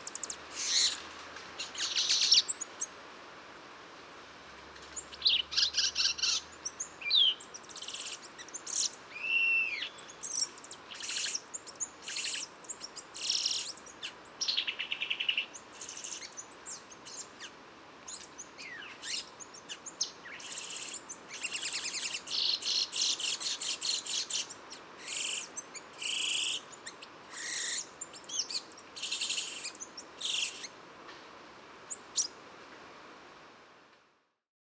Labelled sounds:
Thick-billed Euphonia (Euphonia laniirostris)
- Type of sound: song